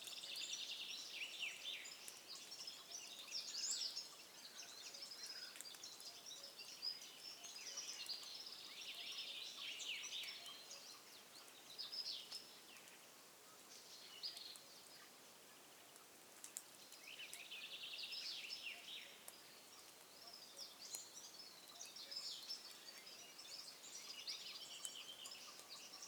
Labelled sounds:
Coal Tit (Periparus ater)
- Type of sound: song